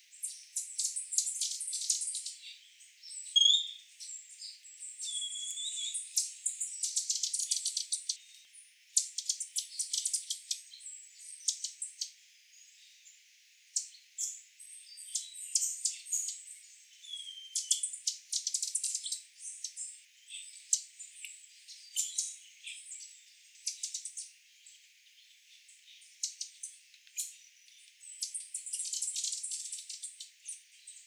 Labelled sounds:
Ashy-throated Bush Tanager (Chlorospingus canigularis)
- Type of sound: song
- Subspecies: conspicillatus
- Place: Mindo (near San Carlos), Cantón San Miguel de Los Bancos, Pichincha, Ecuador
- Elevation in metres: 1400
- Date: 2023-06-09 11:30
- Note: in mixed-species flock